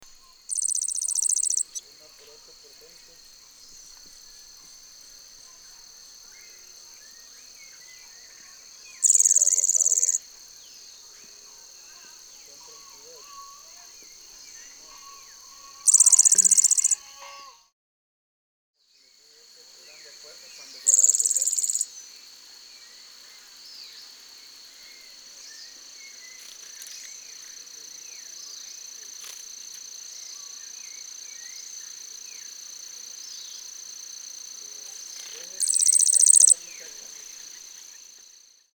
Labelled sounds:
Yellow-faced Grassquit (Tiaris olivaceus)
- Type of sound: song
- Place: PN Santa Barbara, Zona de amortiguamiento, Sector El Cedral, Honduras
- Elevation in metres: 1600
- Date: 2019-07-03 06:52